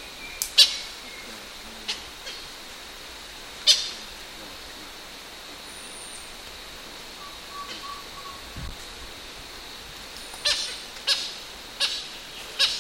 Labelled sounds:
Mindanao Hornbill (Penelopides affinis)
- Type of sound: call